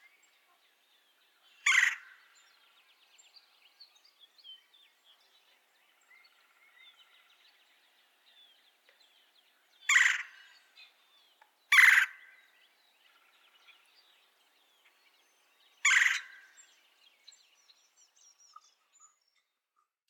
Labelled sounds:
Red-bellied Woodpecker (Melanerpes carolinus)
- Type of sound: call